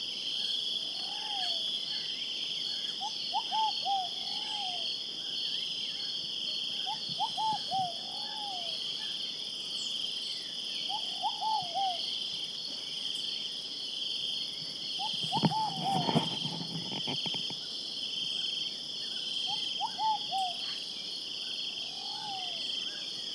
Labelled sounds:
Ruddy Pigeon (Patagioenas subvinacea)